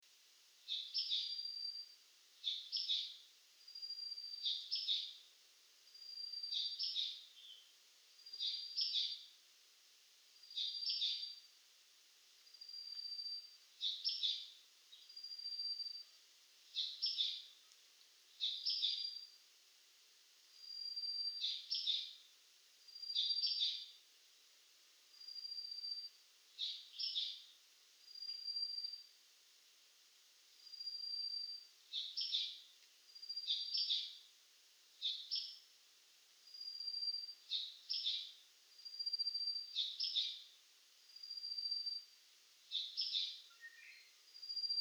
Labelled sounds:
Rufous-faced Warbler (Abroscopus albogularis)
- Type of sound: song
- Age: adult
- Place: 天目山, Hang Zhou Shi, Zhe Jiang Sheng, China
- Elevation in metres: 900
- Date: 2023-07-02 08:30